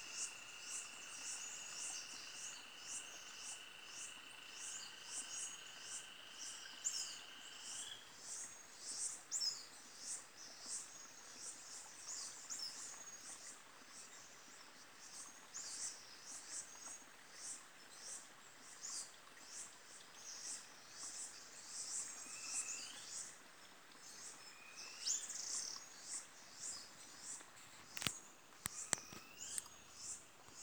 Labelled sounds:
Yellow-bellied Chat-Tyrant (Silvicultrix diadema)
- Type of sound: dawn song